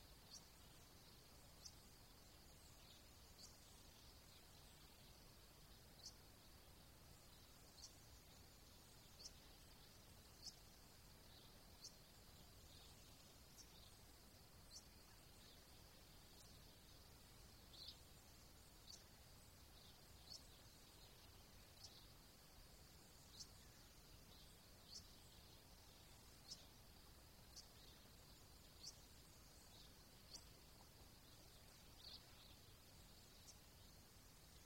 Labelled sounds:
Bran-colored Flycatcher (Myiophobus fasciatus)
- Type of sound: dawn song